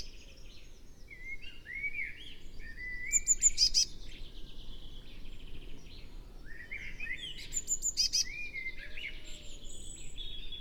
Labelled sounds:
Eurasian Blue Tit (Cyanistes caeruleus)
- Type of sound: call